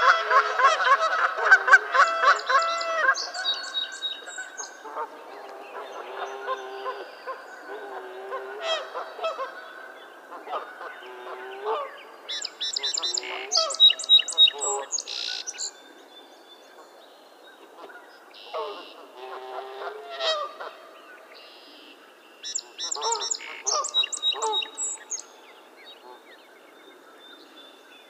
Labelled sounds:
Canada Goose (Branta canadensis)